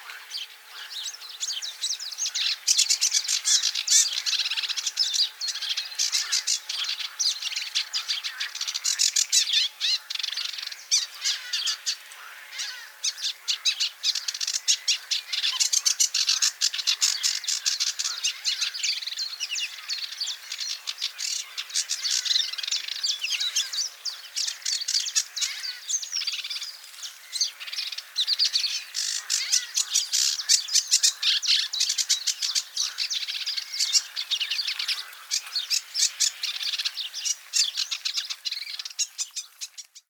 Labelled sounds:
Sedge Warbler (Acrocephalus schoenobaenus)
- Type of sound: song